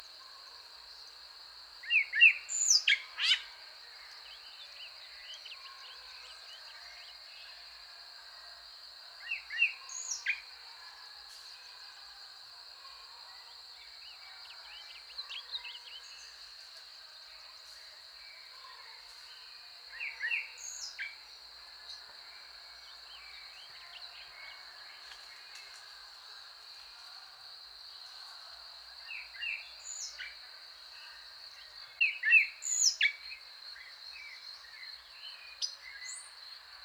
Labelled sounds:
Blue Mockingbird (Melanotis caerulescens)
- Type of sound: song
- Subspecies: caerulescens
- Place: SAn Agustin Etla, Lombriabono, Mexico
- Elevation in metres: 1700
- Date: 2022-05-28 19:58